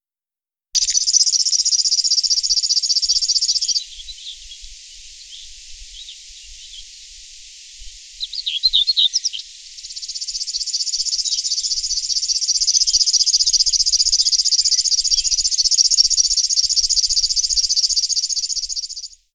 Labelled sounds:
River Warbler (Locustella fluviatilis)
- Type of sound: song
- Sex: male
- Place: Toruń, Toruń, kujawsko-pomorskie, Poland
- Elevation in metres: 40
- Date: 2015-05-21 14:30